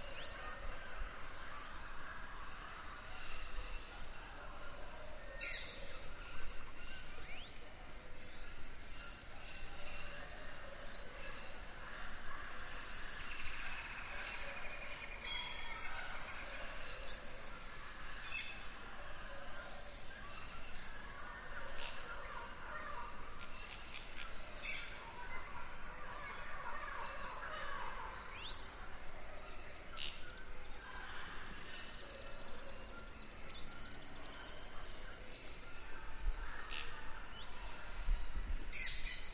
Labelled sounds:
Black-tailed Tityra (Tityra cayana)
- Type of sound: song?